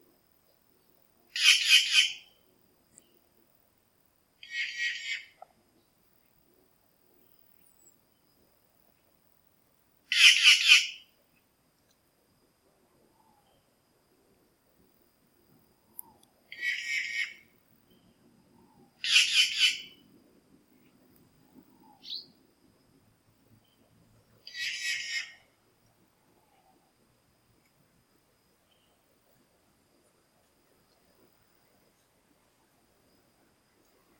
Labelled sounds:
Inca Jay (Cyanocorax yncas)